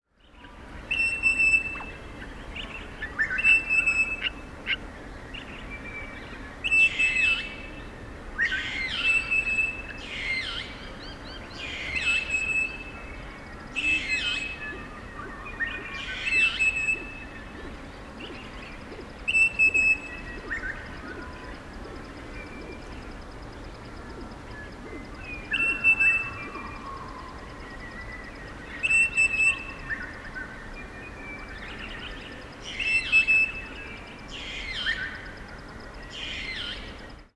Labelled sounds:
Eastern Rosella (Platycercus eximius)
- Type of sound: song
- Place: Bimbi, New South Wales, Australia
- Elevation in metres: 480
- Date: 2021-10-09 08:00